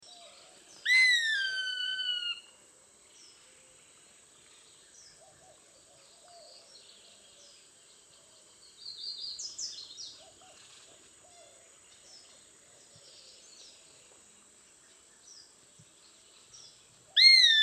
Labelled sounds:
Grey Hawk (Buteo plagiatus)
- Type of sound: call
- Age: adult
- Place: San Bernardino National Wildlife Refuge, Cochise County, Arizona, United States
- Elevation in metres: 1100
- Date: 2020-07-03 07:44
- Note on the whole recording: adult near presumed nesting area